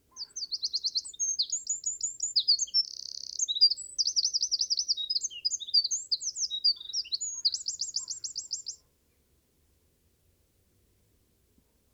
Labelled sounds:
Eurasian Wren (Troglodytes troglodytes)
- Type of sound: song